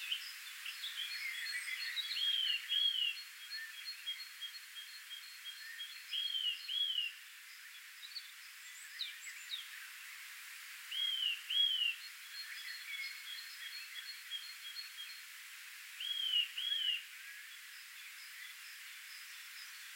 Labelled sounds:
Eurasian Nuthatch (Sitta europaea)
- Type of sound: song